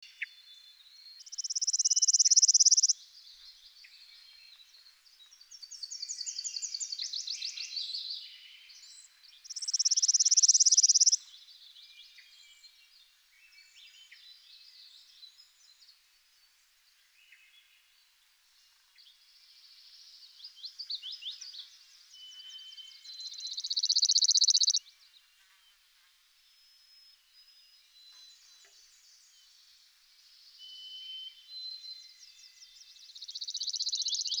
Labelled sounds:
Palm Warbler (Setophaga palmarum)
- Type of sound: song
- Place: Stratford, Le Granit Regional County Municipality, Quebec, Canada
- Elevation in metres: 300
- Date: 2008-06-09 10:00